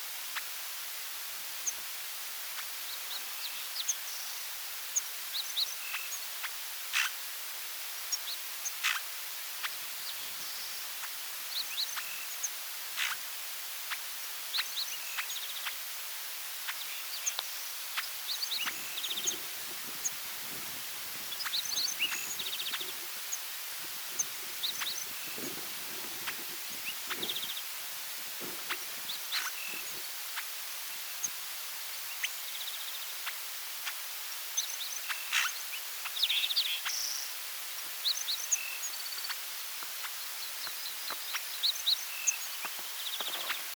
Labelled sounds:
Lark Sparrow (Chondestes grammacus)
- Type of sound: call
- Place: Lincoln County, Nevada, United States
- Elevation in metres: 1900
- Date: 2018-04-29 09:00